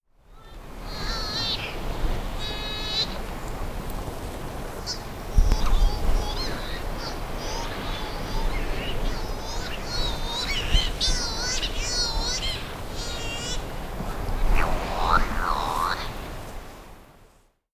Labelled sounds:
Scopoli's Shearwater (Calonectris diomedea)
- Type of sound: song
- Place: Ventotene, Provincia di Latina, Lazio, Italy
- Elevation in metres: 70
- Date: 2016-08-31 00:00